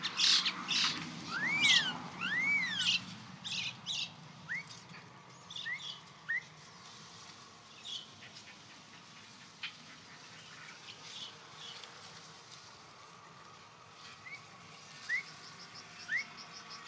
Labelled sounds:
White-cheeked Starling (Spodiopsar cineraceus)
- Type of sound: call